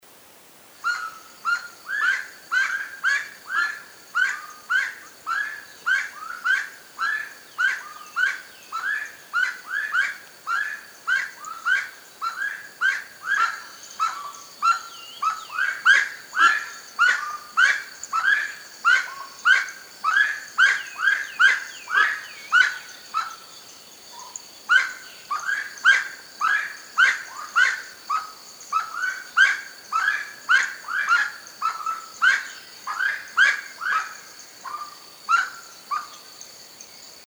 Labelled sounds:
Slaty-breasted Wood Rail (Aramides saracura)
- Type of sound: duet, song
- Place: Serra do Mar State Park. Santa Virgínia, Brazil
- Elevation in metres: 900
- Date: 1998-01-02 08:19
- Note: Trilha do Rio Ipiranga - montane forest - one bird on each side of trail